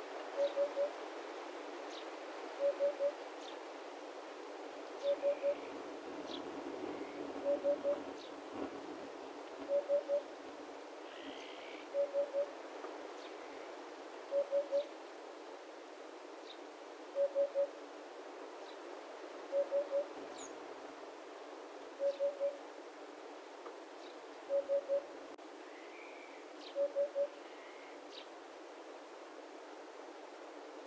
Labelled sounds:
Eurasian Hoopoe (Upupa epops)
- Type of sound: song